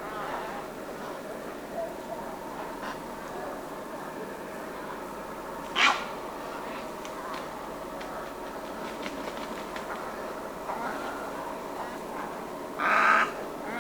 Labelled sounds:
Little Egret (Egretta garzetta)